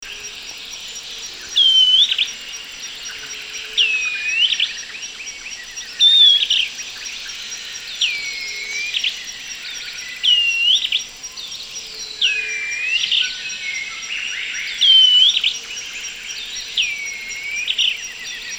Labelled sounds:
Flammulated Flycatcher (Ramphotrigon flammulatum)
- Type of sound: dawn song
- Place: Barranca El Choncho, Jalisco, Mexico
- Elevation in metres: 340
- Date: 2015-05-29 06:05
- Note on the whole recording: natural vocalization; dawn song from an unseen individual high on a slope covered in dense thorn forest